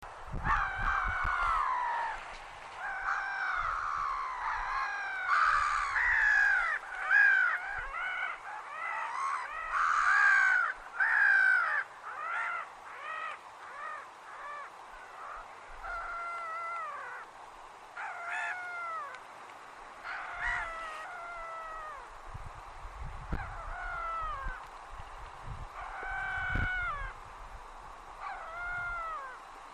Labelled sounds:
Black-headed Gull (Chroicocephalus ridibundus)
- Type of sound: sounds of dispute
- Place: Estuário do Cávado (near Fão), Esposende, Braga, Portugal
- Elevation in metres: 0
- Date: 2016-01-16 15:12
- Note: It was only two